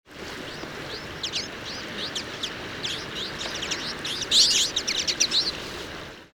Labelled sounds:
Twite (Linaria flavirostris)
- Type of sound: flight call
- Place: Gåsudden, Strandstuviken, Sweden
- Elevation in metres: 0
- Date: 2023-11-05 12:11